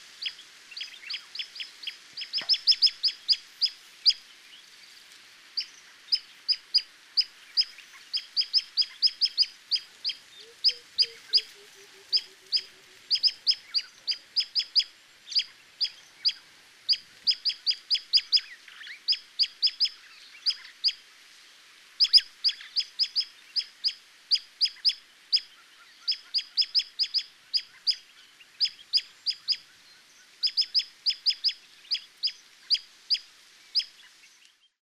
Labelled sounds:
Little Bee-eater (Merops pusillus)
- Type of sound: call